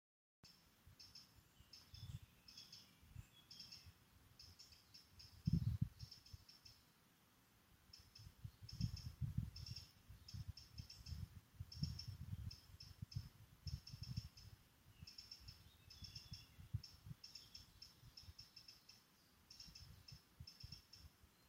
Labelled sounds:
Eurasian Wren (Troglodytes troglodytes)
- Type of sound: alarm call
- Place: San Godenzo (near Capo d'Arno), Città Metropolitana di Firenze, Toscana, Italy
- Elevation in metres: 1500
- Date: 2020-07-06 15:00